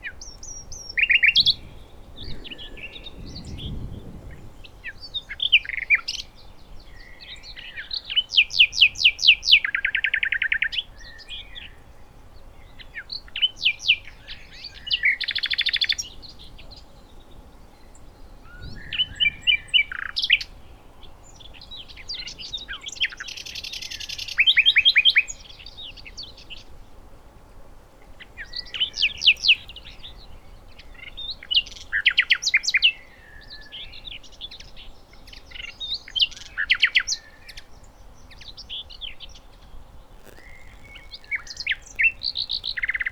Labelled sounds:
Common Nightingale (Luscinia megarhynchos)
- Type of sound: song